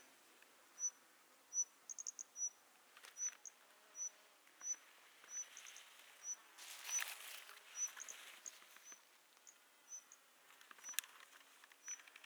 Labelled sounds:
Blue-capped Redstart (Phoenicurus coeruleocephala)
- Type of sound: call